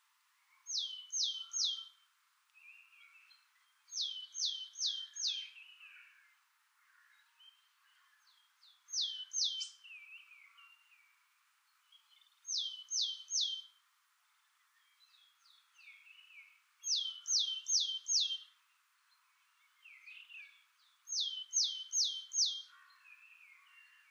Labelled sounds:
Willow Tit (Poecile montanus)
- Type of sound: song
- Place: Oder-Spree (near Spreenhagen), Brandenburg, Germany
- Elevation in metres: 40
- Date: 2024-03-10 06:18